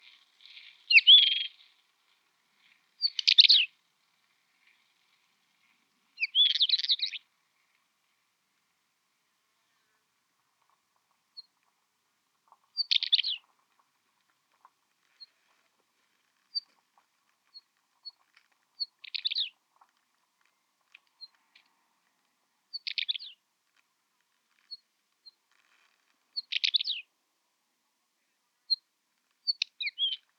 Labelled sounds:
Northern Wheatear (Oenanthe oenanthe)
- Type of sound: song
- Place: Arrondissement de Carpentras (near Bédoin), Vaucluse, Provence-Alpes-Côte d'Azur, France
- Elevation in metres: 1800
- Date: 2022-05-16 09:00